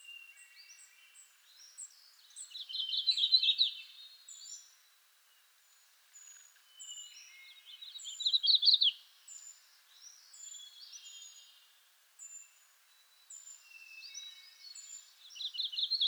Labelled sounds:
Painted Whitestart (Myioborus pictus)
- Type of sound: duet